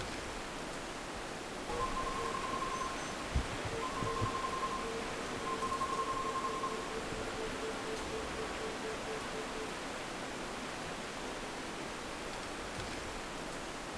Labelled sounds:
Yellow-rumped Tinkerbird (Pogoniulus bilineatus)
- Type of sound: song
- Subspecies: fischeri
- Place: Unguja Ukuu (western part of Jozani NP_rarely visited_includes birds from just outside the forest), Tanzania
- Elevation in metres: 35
- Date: 2021-02-02 16:01